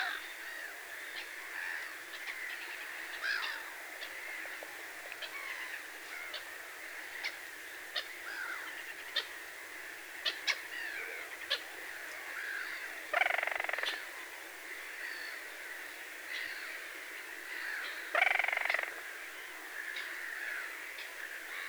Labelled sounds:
Little Crake (Zapornia parva)
- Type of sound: song